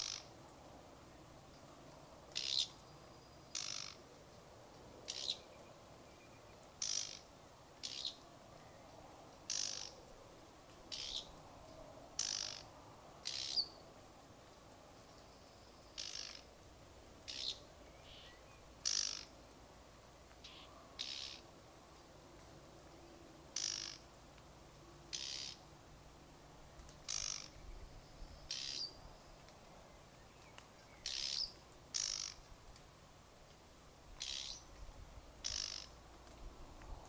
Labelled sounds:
Blyth's Reed Warbler (Acrocephalus dumetorum)
- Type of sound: alarm call